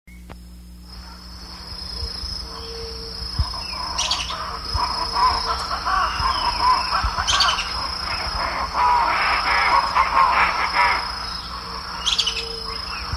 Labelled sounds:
Chaco Chachalaca (Ortalis canicollis)
- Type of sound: song
- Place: Santa Isabel Road, near Jaguar Ecological Reserve, MT, Brazil
- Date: 2002-06-06 7:08